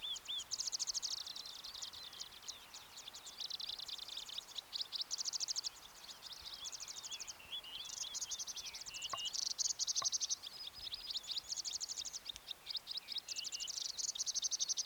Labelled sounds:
Singing Bush Lark (Mirafra cantillans)
- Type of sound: song
- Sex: male
- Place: Al Husayni, Sabyaa, Jazan, Saudi Arabia
- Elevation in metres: 60
- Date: 2021-05-15 06:30